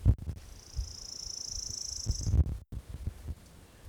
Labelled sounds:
Worm-eating Warbler (Helmitheros vermivorum)
- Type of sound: song
- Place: 7 (near Goldonna), Natchitoches Parish, Louisiana, United States
- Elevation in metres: 40
- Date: 2014-07-07 09:58
- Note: Breeding. Natural. No p-b